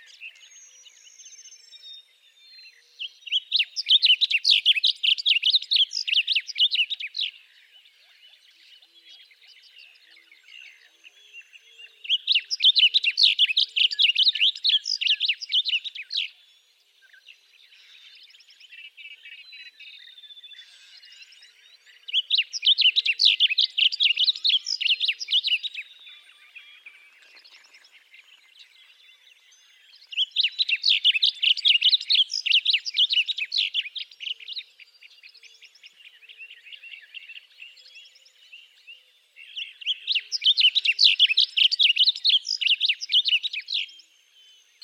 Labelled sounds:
Blue Grosbeak (Passerina caerulea)
- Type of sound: dawn song